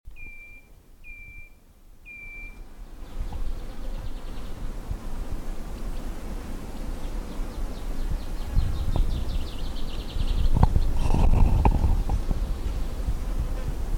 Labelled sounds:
Muisca Antpitta (Grallaria rufula)
- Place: Cerros Orientales-Quebrada La Vieja, Colombia
- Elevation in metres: 2900
- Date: 2000-05-16